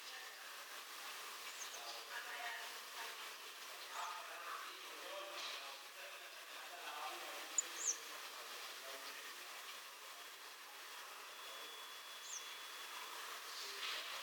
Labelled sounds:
Hawfinch (Coccothraustes coccothraustes)
- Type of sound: nocturnal flight call
- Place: Plaça Vila VNG - Catalunya, Spain
- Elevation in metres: 20
- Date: 2021-10-17 05:19